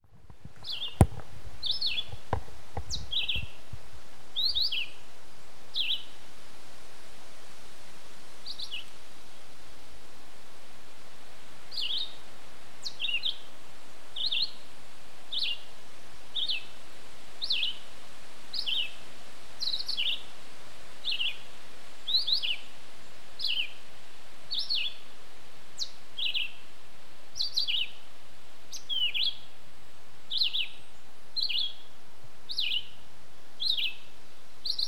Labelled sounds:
Red-eyed Vireo (Vireo olivaceus)
- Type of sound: song
- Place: Elm Road, West end, Canada
- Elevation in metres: 20
- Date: 2020-06-21 06:54